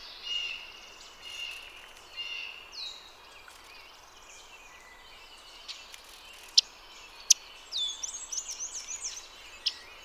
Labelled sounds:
Myrtle Warbler (Setophaga coronata)